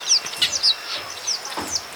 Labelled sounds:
Black-headed Weaver (Ploceus melanocephalus)
- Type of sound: call, song
- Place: Almansil (near Almancil), Loulé, Faro, Portugal
- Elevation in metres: 0
- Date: 2019-04-11 16:01